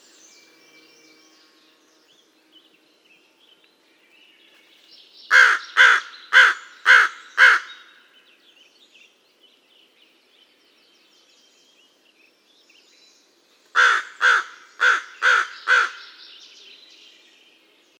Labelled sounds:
American Crow (Corvus brachyrhynchos)
- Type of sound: call